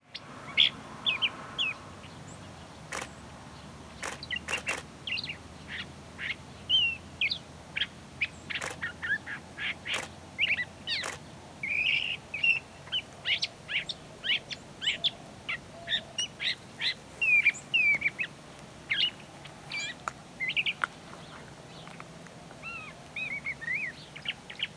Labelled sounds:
Crissal Thrasher (Toxostoma crissale)
- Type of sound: song
- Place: Bosque del Apache NWR, Socorro Co., NM. Visitors Center, United States
- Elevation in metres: 1400
- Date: 2021-01-14 10:00